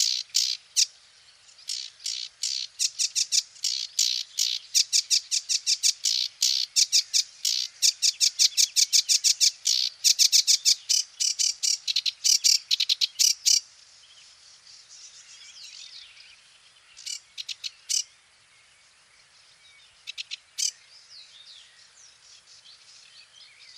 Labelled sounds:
Sedge Warbler (Acrocephalus schoenobaenus)
- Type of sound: song